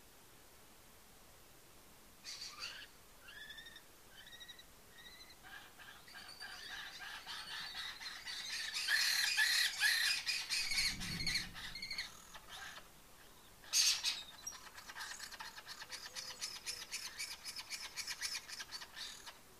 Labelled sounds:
Lesser Kestrel (Falco naumanni)